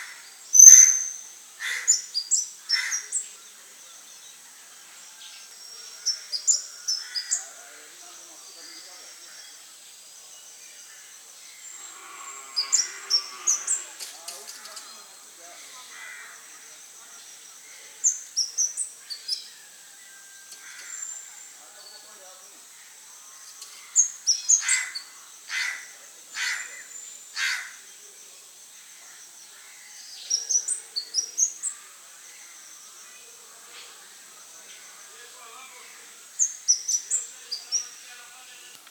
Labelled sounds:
Pemba Sunbird (Cinnyris pembae)
- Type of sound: song